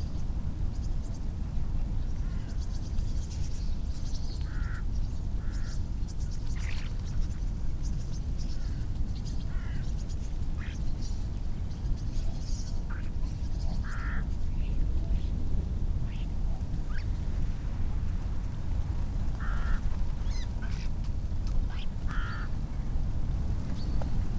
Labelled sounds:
Common Starling (Sturnus vulgaris)